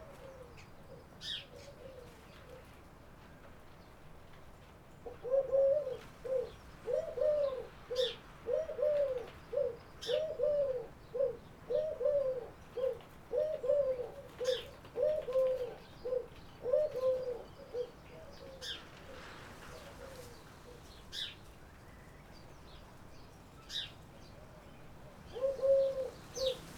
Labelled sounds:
Eurasian Collared Dove (Streptopelia decaocto)
- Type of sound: call